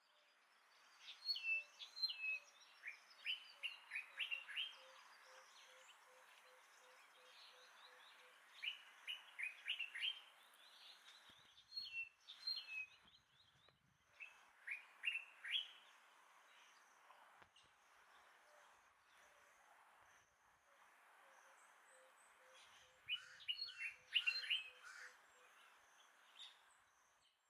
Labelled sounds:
Brown-throated Wattle-eye (Platysteira cyanea)
- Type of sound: song
- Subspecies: cyanea
- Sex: male
- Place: Cocody, Abidjan, Ivory Coast
- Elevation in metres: 30
- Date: 2015-08-02 10:00